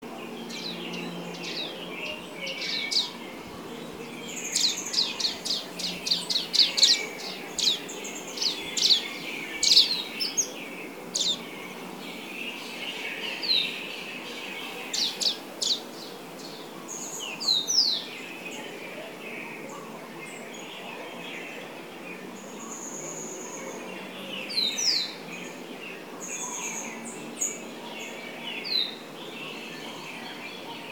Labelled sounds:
Mauritius Grey White-eye (Zosterops mauritianus)
- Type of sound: call
- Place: Port Louis, Port Louis, Port Louis, Mauritius
- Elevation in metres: 280
- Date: 2014-01-11 07:00